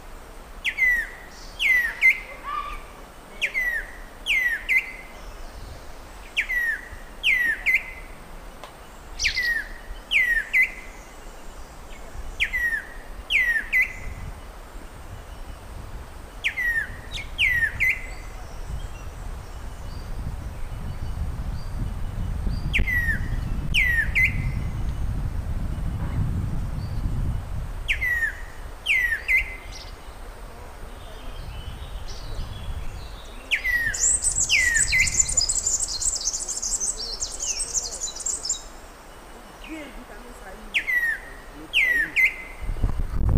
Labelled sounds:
African Emerald Cuckoo (Chrysococcyx cupreus)
- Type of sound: song
- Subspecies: insularum
- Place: Monte Carmo, Sao Tome
- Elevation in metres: 130
- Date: 2016-08-10 12:00
- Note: location is approximate, close to forest edge - never heard here in deep forest